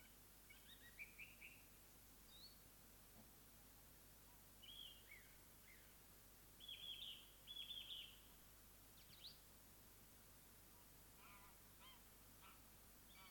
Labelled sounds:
Song Thrush (Turdus philomelos)
- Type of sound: song